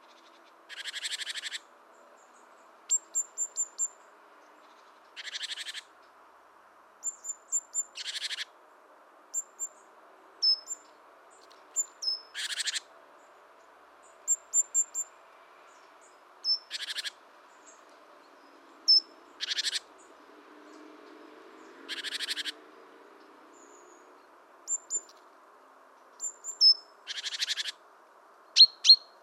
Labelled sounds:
Great Tit (Parus major)
- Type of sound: call